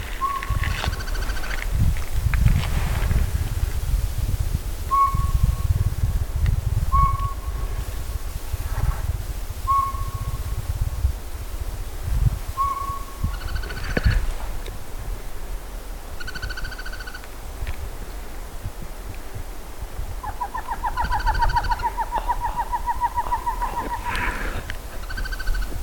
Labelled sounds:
Northern Pygmy Owl (Glaucidium californicum)
- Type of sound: call
- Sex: female, male
- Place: Cloud Burst Summit, San Gabriel Mountains, Los Angeles County, California, United States
- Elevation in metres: 2100
- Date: 2019-05-25 20:15
- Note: Female chitters, male toots, and male trills recorded at ranges of 10-20 meters. We saw both birds. The female was out in the open perched on a dead Jeffrey pine while the male was perched near the top of a white fir. Recorded in an open forest on a north-facing slope about 20 minutes after local sunset. Equipment: Sony PCM-M10 and a Sennheiser ME67. Edits to the file: trimmed and normalized to -3 dB. Human footsteps and muffled a muffled human voice are audible at the beginning and end of the recording